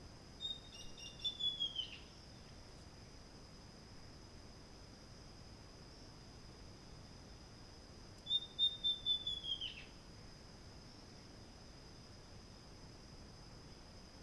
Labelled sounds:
Southern Chestnut-tailed Antbird (Sciaphylax hemimelaena)
- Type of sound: ? song